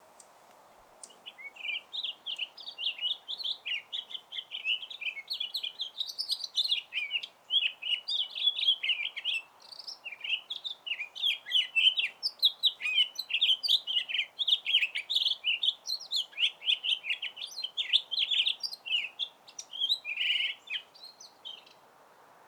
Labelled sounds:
Townsend's Solitaire (Myadestes townsendi)
- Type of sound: song
- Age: adult
- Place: Finisterra, Pima County, Arizona, United States
- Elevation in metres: 950
- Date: 2023-03-22 08:45
- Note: Trimmed, HP filtered, normalized. Singing from atop a mesquite tree. Part of a continuing irruption of Solitaires in the Tucson, AZ area